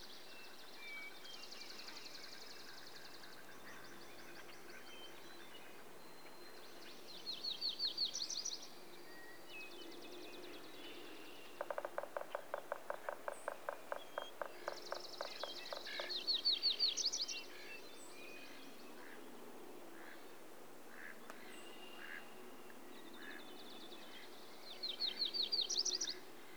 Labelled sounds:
Myrtle Warbler (Setophaga coronata)
- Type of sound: song